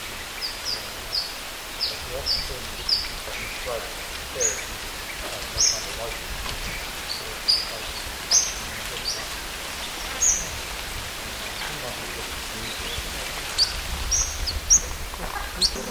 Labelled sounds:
Black-fronted Flowerpecker (Dicaeum igniferum)
- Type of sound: call, song
- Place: Pantar Island, near Bagang, Indonesia
- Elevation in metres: 80
- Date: 2014-10-09 11:00